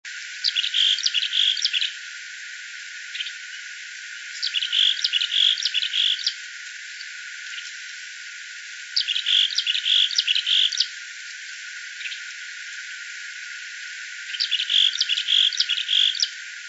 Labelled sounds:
Mexican Chickadee (Poecile sclateri)
- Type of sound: song, gargle song
- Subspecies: eidos
- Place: United States Junction of road to Rustler Park and Paradise, Chiricahua Mountains, A, United States
- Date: 2004-05-06